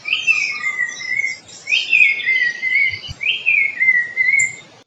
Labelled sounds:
Slate-colored Grosbeak (Saltator grossus)
- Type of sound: song
- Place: Carmen de Viboral, Antioquia, Colombia
- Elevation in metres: 850
- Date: 2020-01-15 12:00
- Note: especie no identificada montada en un árbol, no se pudo ver por la vegetación espesa